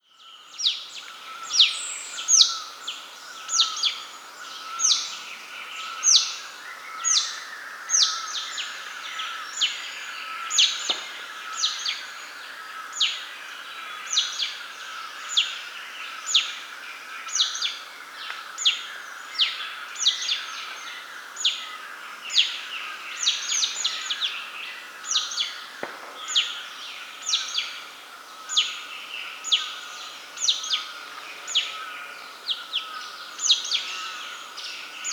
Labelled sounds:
Mountain Bulbul (Ixos mcclellandii)
- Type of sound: call
- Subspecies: tickelli
- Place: KM34.5 Ridge Fork, Doi Inthanon National Park, Thailand
- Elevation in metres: 1600
- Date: 2021-03-27 06:11